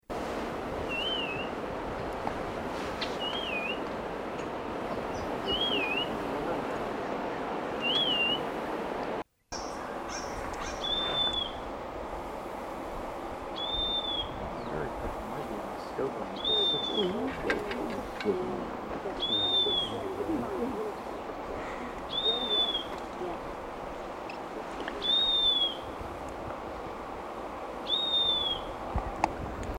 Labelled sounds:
Grey-streaked Honeyeater (Ptiloprora perstriata)
- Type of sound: call
- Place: "Ambua Lodge" area, Southern Highlands Province, Papua New Guinea
- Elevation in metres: 2740
- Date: 1996-08-13